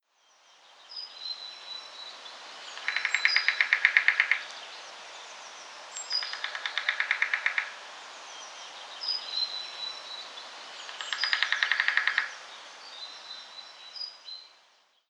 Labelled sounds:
Lesser Spotted Woodpecker (Dryobates minor)
- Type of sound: drumming
- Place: Soest, Soest, Utrecht, Netherlands
- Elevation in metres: 40
- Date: 2019-04-19 07:33